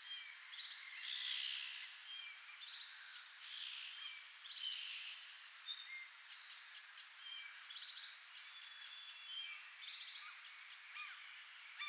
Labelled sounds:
Blyth's Reed Warbler (Acrocephalus dumetorum)
- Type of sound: song